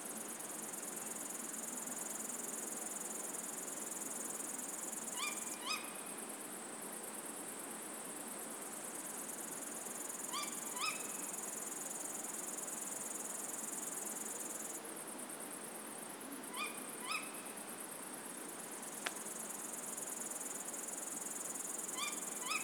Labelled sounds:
Tawny Owl (Strix aluco)
- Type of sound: call